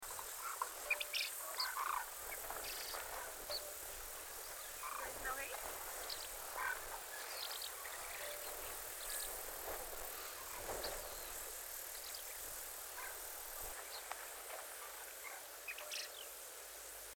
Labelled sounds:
Japanese Quail (Coturnix japonica)
- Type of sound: song
- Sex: male
- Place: Binder, Khentii, Mongolia
- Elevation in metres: 1100
- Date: 2022-08-16 13:25